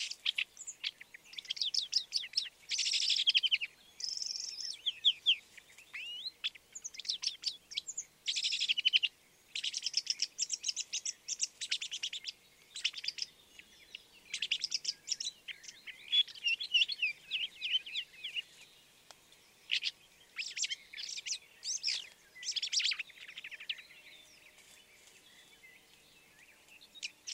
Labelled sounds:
Red-backed Shrike (Lanius collurio)